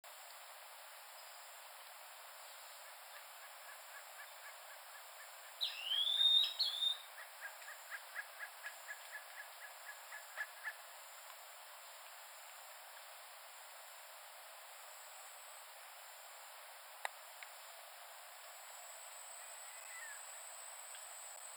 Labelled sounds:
Grey-headed Kite (Leptodon cayanensis)
- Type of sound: call, song
- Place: Saracá-Taquera National Forest, Porto Trombetas, PA, Brazil
- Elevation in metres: 70
- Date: 2014-05-08 09:30
- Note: Flying over a white sand campina patch